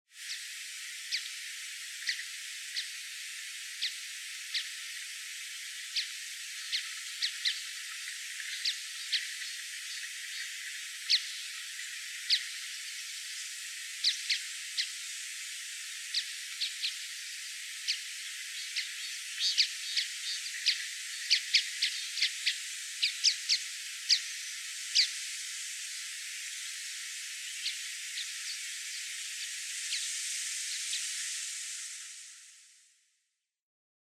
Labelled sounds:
Blyth's Pipit (Anthus godlewskii)
- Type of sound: flight call
- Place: Laoyugou, Beijing, Beijing Shi, China
- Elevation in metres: 1300
- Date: 2019-09-08 08:30